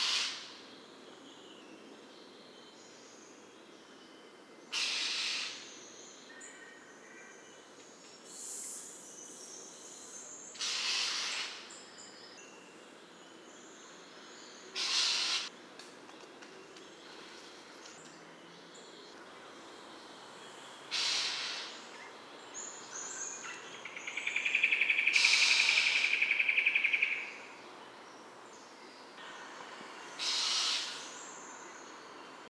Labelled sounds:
Satin Bowerbird (Ptilonorhynchus violaceus)
- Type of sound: call